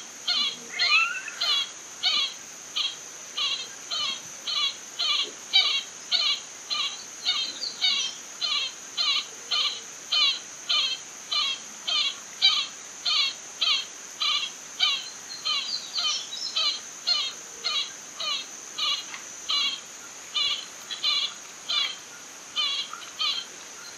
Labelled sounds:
Least Grebe (Tachybaptus dominicus)
- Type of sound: call